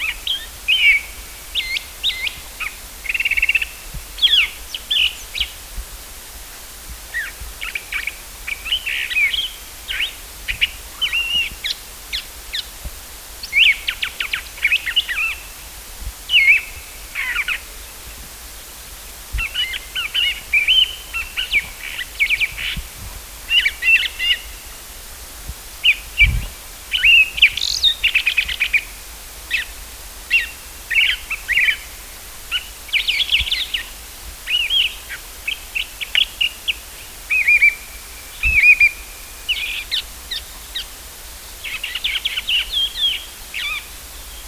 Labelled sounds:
Crissal Thrasher (Toxostoma crissale)
- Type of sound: song